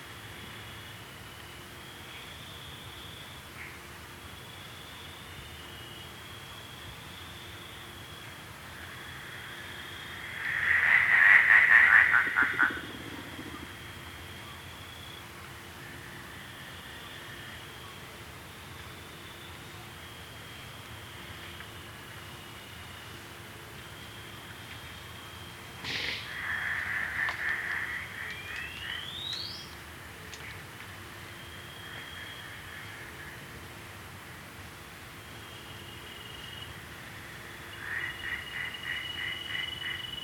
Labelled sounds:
Sickle-winged Guan (Chamaepetes goudotii)
- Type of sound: call